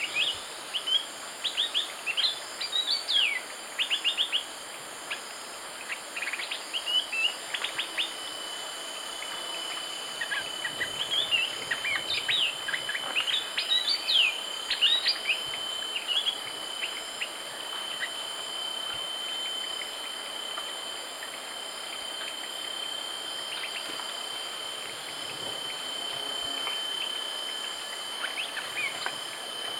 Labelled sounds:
Grey-bellied Bulbul (Ixodia cyaniventris)
- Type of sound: song